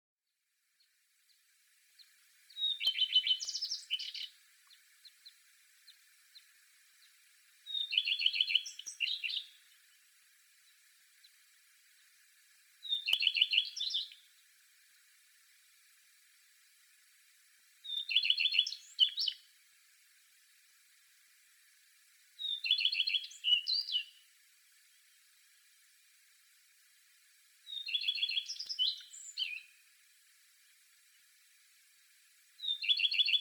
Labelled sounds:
Common Redstart (Phoenicurus phoenicurus)
- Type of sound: song
- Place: Hoornse Bos, Netherlands
- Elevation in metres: 0
- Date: 1987-06-05
- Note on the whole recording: Hoornse Bos, 5 juni. Dankzij het ontbreken van veel achtergrondgeluiden en de zachte en regelmatige achtergrondruis kon deze opname nog redelijk goed gefilterd worden. In het begin van de opname zijn nog enkele Kruisbekken te horen. from:"Zangers op Terschelling in 1987",2004, Rombout de Wijs